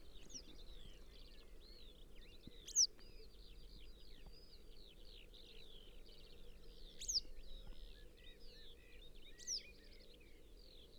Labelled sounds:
Western Yellow Wagtail (Motacilla flava)
- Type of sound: call, flight call
- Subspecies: flavissima
- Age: adult
- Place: Ryedale District (near West Lutton), North Yorkshire, England, United Kingdom
- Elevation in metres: 110
- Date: 2023-06-17 06:35